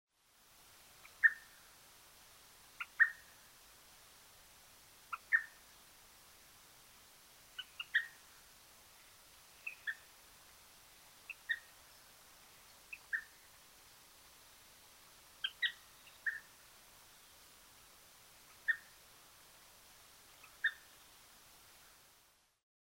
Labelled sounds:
Shear-tailed Grey Tyrant (Muscipipra vetula)
- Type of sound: call
- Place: Itatiaia NP, Tres Picos trail, RJ, Brazil
- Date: 2004-02-22